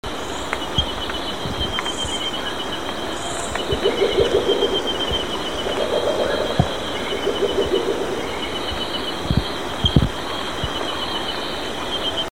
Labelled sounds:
Band-bellied Owl (Pulsatrix melanota)
- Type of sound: song
- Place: Caserio Primavera, Cord. Vaquero, San Martin, Peru
- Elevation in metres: 850
- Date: 2005-08-23 00:00